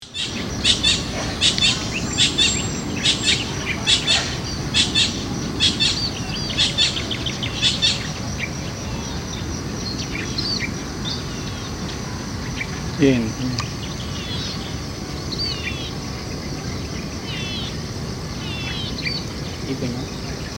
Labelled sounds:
Collared Kingfisher (Todiramphus chloris)
- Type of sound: call
- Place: La Loma Catholic Cemetery, Caloocan City, Metro Manila, Philippines
- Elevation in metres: 20
- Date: 2014-05-24 06:26